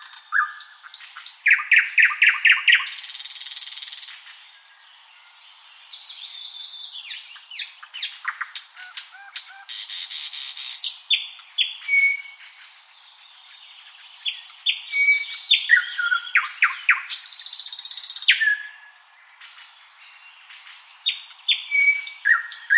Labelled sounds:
Thrush Nightingale (Luscinia luscinia)
- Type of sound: song